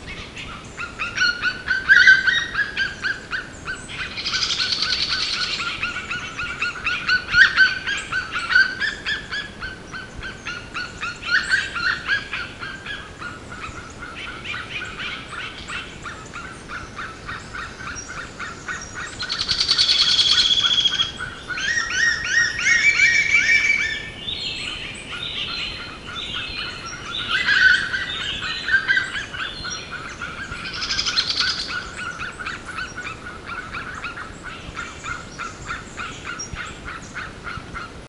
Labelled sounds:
Andean Guan (Penelope montagnii)
- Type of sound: call